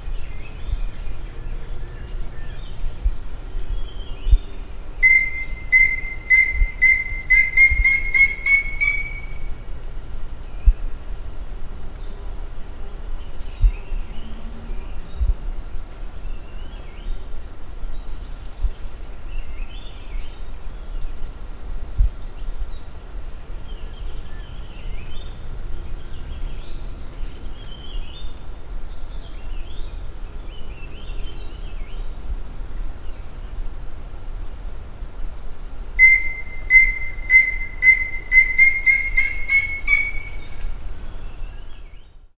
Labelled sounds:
Chestnut-naped Antpitta (Grallaria nuchalis)
- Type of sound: song